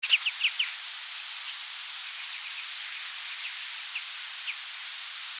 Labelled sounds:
Western Bluebird (Sialia mexicana)
- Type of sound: call
- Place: Camp Polk Meadow Preserve, Sisters, Deschutes County, Oregon, United States
- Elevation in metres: 900
- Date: 2020-02-29 14:07